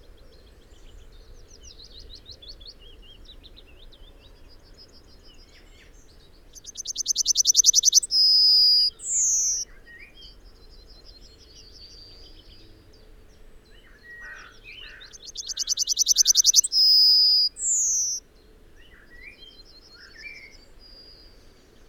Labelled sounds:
Yellowhammer (Emberiza citrinella)
- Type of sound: song